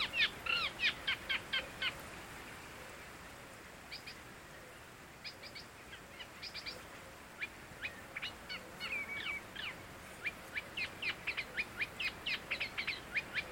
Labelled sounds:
Eurasian Reed Warbler (Acrocephalus scirpaceus)
- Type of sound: song